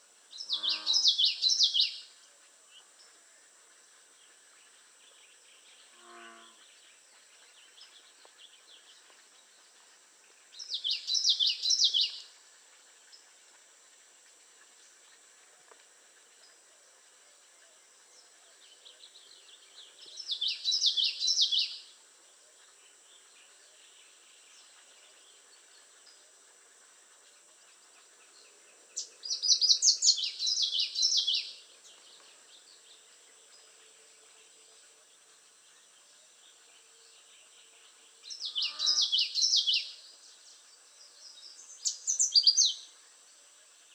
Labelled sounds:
Common Yellowthroat (Geothlypis trichas)
- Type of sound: song